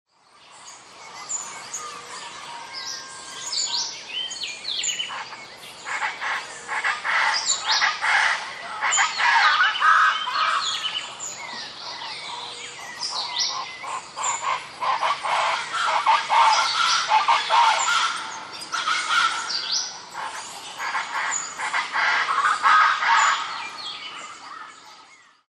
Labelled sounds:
Rufous-headed Chachalaca (Ortalis erythroptera)
- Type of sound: song
- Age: adult
- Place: Balsas, Balsas, El Oro, Ecuador
- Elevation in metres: 950
- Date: 2020-02-15 10:00